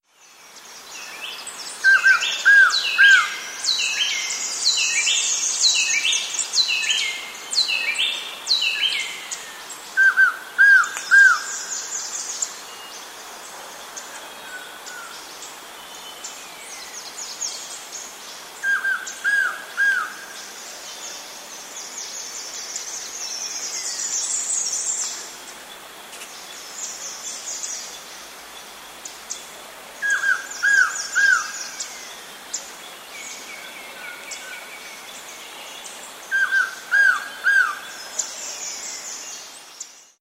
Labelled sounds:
Collared Trogon (Trogon collaris)
- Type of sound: song
- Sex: male
- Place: PRN Barbas-Bremen // Circuito Turistico Sur Oriente, Pereira, Risaralda, Colombia
- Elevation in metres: 2000
- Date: 2019-03-15 08:30